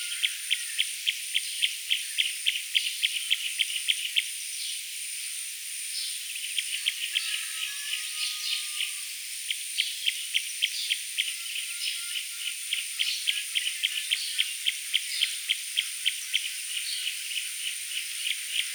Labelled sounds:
Green-backed Camaroptera (Camaroptera brachyura)
- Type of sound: song